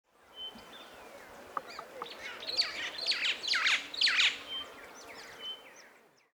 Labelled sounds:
Rüppell's Starling (Lamprotornis purpuroptera)
- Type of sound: call
- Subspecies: purpuroptera
- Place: West Pokot County, Kenya
- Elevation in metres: 1500
- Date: 2018-11-07 08:30